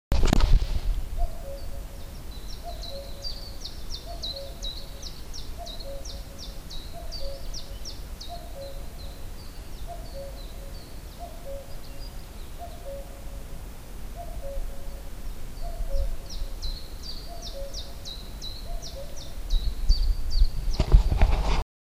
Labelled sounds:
Common Cuckoo (Cuculus canorus)
- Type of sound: song
- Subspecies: canorus
- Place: Parentis-en-Born, Landes forest, Aquitaine, France
- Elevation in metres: 40
- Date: 2013-03-19 14:30
- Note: Recording not modified. Pine forest (Pinus). Call coming from canopy of pine's thicket